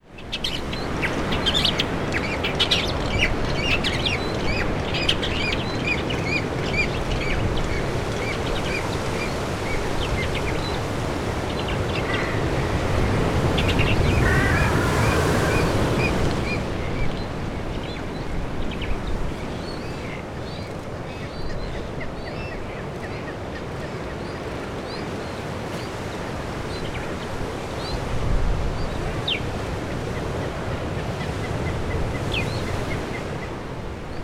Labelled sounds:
Galapagos Mockingbird (Mimus parvulus)
- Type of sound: call, song
- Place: Isla Genovesa, Galapagos, Ecuador
- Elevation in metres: 30
- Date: 2011-06-05 12:00